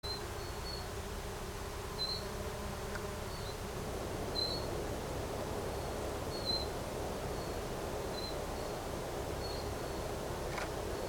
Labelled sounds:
Common Chiffchaff (Phylloscopus collybita)
- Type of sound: call
- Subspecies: tristis
- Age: adult, juvenile
- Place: Indigirskiy Natsional'nyy Nasleg, Momskiy Natsional'nyy Ulus, Respublika Sakha (Yakutiya), Russian Federation
- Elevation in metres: 190
- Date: 2018-07-14 13:00